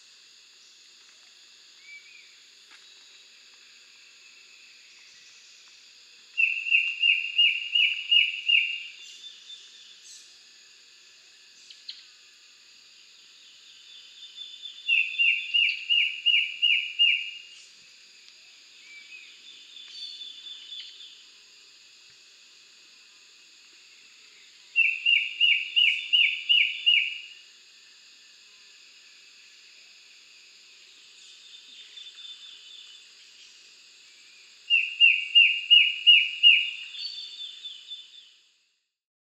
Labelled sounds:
Black-headed Antbird (Percnostola rufifrons)
- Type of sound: song